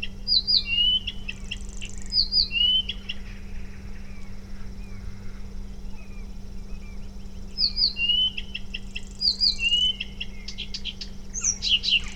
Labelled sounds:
Common Grasshopper Warbler (Locustella naevia)
- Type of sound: song